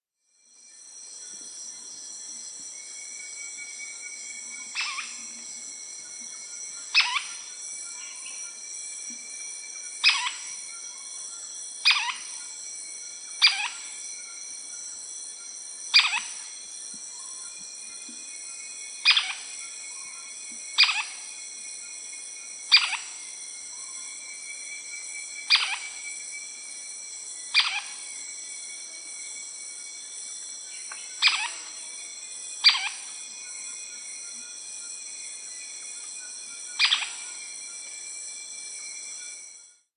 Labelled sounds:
Olive-backed Foliage-gleaner (Automolus infuscatus)
- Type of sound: call
- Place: Amazon Manu Lodge, Madre de Dios, Peru
- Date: 2009-07-22 18:00
- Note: ID certainty 100%. (Archiv. tape 543 side A track 75 seq. A)